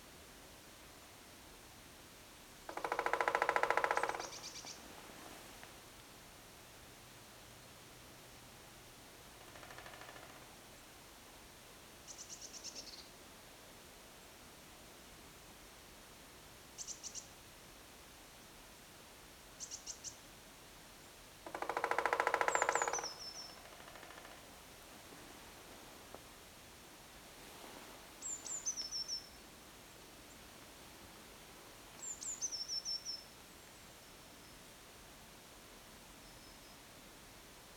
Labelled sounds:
Eurasian Three-toed Woodpecker (Picoides tridactylus)
- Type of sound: drumming